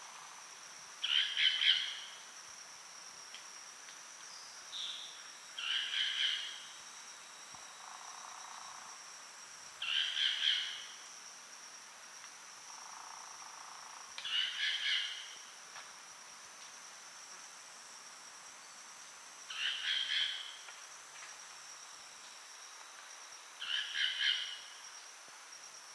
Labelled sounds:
Pernambuco Foliage-gleaner (Automolus lammi)
- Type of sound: song